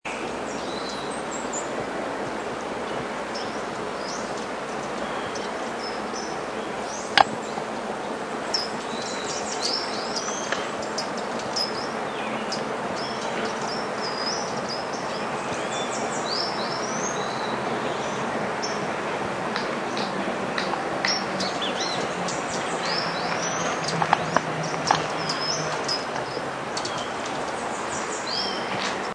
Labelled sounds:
Versicolored Emerald (Chrysuronia versicolor)
- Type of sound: call, song
- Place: Parque Dois Irmãos, Recife, Pernambuco, Brazil
- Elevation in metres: 60
- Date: 2006-10-28 09:00